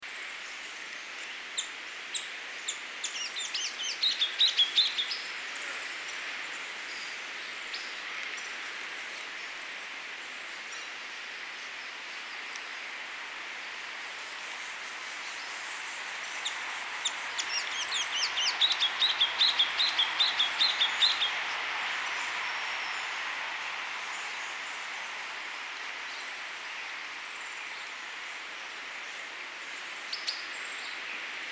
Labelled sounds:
Strong-billed Honeyeater (Melithreptus validirostris)
- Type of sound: song
- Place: Adventure Bay, Tasmania, Australia
- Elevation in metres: 0
- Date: 2015-11-01 11:19